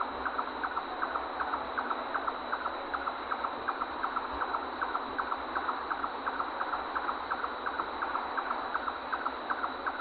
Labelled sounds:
Red-necked Nightjar (Caprimulgus ruficollis)
- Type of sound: song